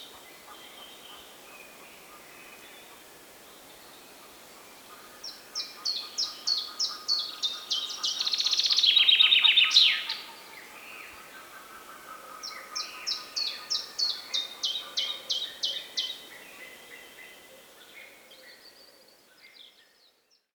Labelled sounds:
Red-throated Loon (Gavia stellata)
- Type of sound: flight call